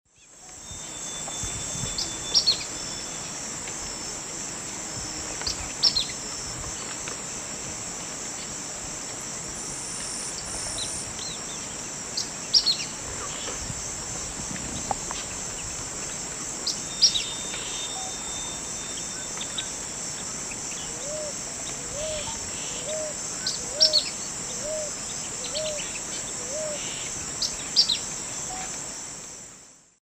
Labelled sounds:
River Tyrannulet (Serpophaga hypoleuca)
- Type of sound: song
- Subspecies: hypoleuca
- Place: Pastaza: Kapawi area, left bank Río Pastaza, Ecuador
- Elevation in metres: 250